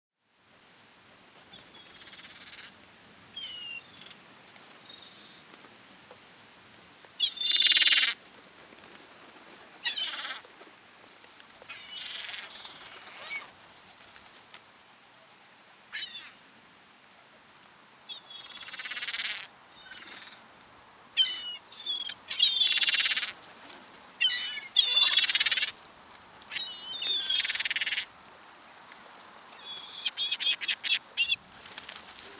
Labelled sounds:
California Gull (Larus californicus)
- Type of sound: call
- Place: J Street Marina, Chula Vista, San Diego Co, California, United States
- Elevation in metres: 0
- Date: 2017-01-22 10:25
- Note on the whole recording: a dozen California Gulls being fed, mixed ages, much of the calling from 1st winter birds